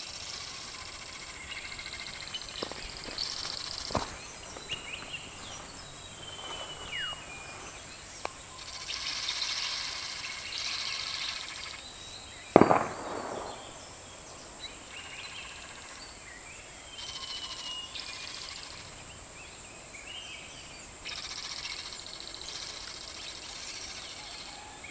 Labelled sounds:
Striated Swallow (Cecropis striolata)
- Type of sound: call